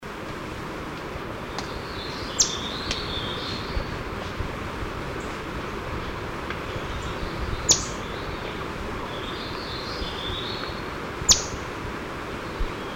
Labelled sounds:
Flavescent Flycatcher (Myiophobus flavicans)
- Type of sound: call
- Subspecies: flavicans
- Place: Imbabura: Hda La Florida, Ecuador
- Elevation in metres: 2000
- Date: 1992-04-06